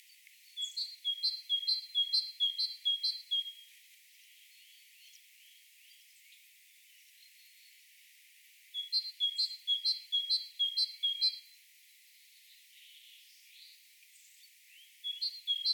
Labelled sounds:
Great Tit (Parus major)
- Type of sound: song
- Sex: male
- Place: Montardon, Pyrénées-Atlantiques, Aquitaine, France
- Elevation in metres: 200
- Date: 2021-03-26 12:00